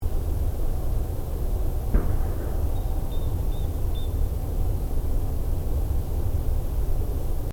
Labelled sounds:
Spotted Sandpiper (Actitis macularius)
- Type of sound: call
- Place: Wood Buffalo (near Fort McMurray), Division No. 16, Alberta, Canada
- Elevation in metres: 260
- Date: 2014-05-18 22:00